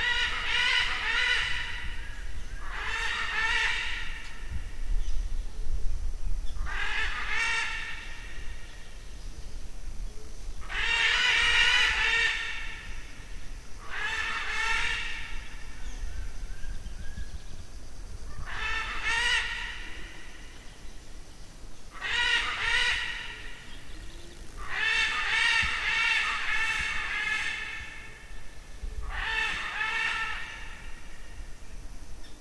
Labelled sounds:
Military Macaw (Ara militaris)
- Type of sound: alarm call